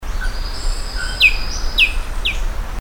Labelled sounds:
Black-capped Becard (Pachyramphus marginatus)
- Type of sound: song
- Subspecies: marginatus
- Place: Reserva Natural Salto Morato, Guaraqueçaba, Paraná, Brazil
- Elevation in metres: 0
- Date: 2005-09-10
- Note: Response to playback, variation. Same individual as XC76783 (a male). One of the few documented records of the species for the state of Paraná